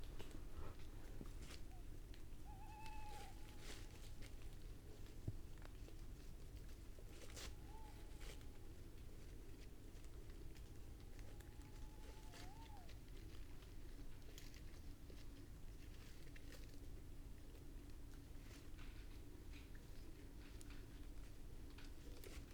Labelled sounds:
Tawny Owl (Strix aluco)
- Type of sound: call
- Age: adult
- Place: Ryedale District, (near Helperthorpe), North Yorkshire, England, United Kingdom
- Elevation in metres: 90
- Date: 2020-11-10 06:21